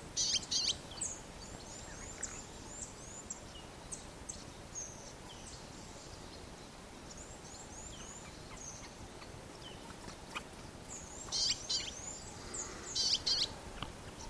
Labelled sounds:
White-bellied Sunbird (Cinnyris talatala)
- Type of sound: call